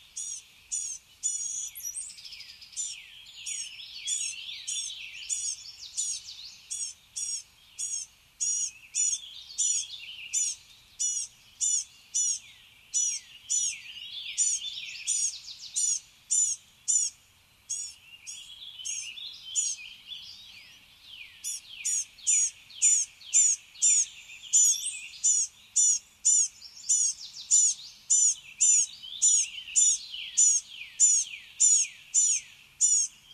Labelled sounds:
Blue-grey Gnatcatcher (Polioptila caerulea)
- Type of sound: song